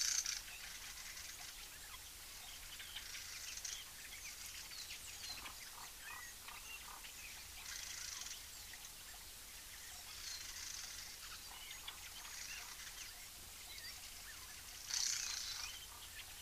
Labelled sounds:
Mistle Thrush (Turdus viscivorus)